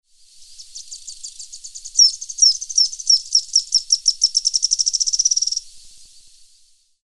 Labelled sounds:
Straight-billed Reedhaunter (Limnoctites rectirostris)
- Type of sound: song
- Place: Rincon del Indio, Maldonado, Uruguay
- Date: 2005-02-15